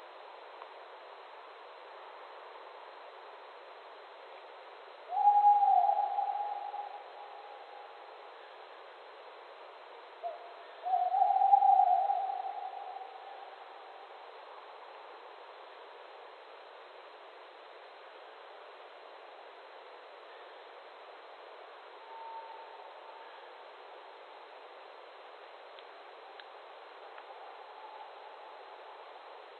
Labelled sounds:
Tawny Owl (Strix aluco)
- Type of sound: song